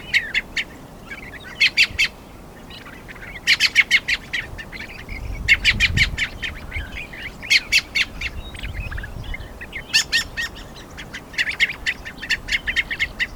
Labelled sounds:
Dusky Thrush (Turdus eunomus)